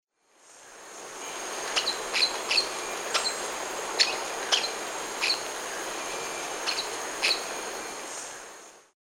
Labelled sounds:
Rose-faced Parrot (Pyrilia pulchra)
- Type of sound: call
- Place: Esmeraldas: Cooperativa Nueva Aurora, Río Guadero, Ecuador
- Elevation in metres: 320
- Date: 2001-04-20
- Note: Moore et al. 2013: Bird Sounds of Ecuador DVD Near nest